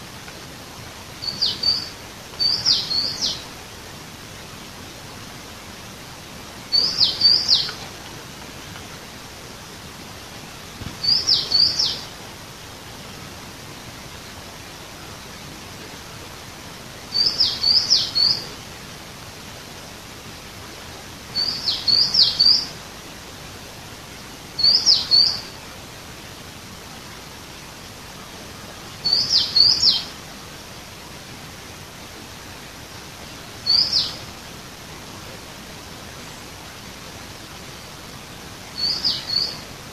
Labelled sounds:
Coal Tit (Periparus ater)
- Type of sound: song